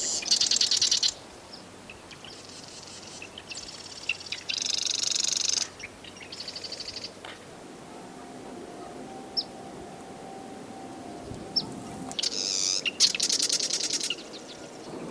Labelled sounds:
Marsh Wren (Cistothorus palustris)
- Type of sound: song